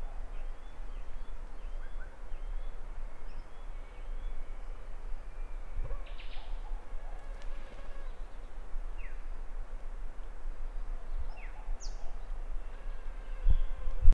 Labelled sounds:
Mistletoebird (Dicaeum hirundinaceum)
- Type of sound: song